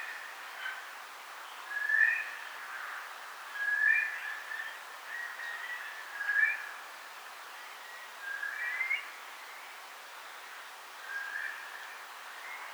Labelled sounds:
Eurasian Curlew (Numenius arquata)